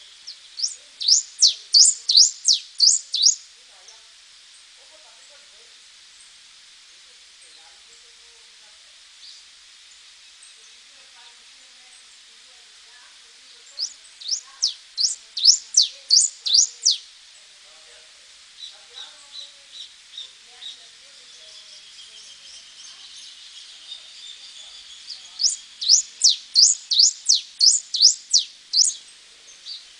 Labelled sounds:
Black-and-rufous Warbling Finch (Poospiza nigrorufa)
- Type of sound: song
- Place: Salete, Santa Catarina, Brazil
- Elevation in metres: 440
- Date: 2012-05-27 09:31